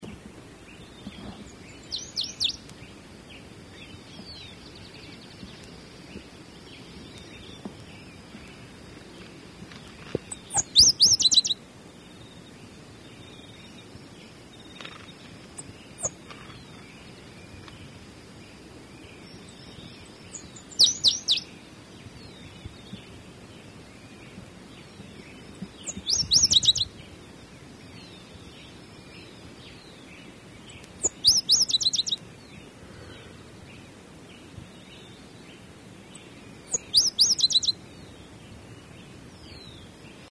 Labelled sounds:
Bay-crowned Brushfinch (Atlapetes seebohmi)
- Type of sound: song
- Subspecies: simonsi
- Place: Loja: 2 km E Cariamanga, Ecuador
- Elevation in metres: 2300
- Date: 1991-04-08 06:05